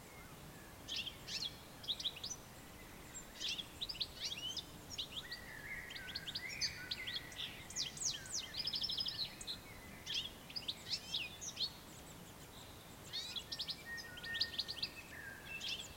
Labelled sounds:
European Goldfinch (Carduelis carduelis)
- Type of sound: song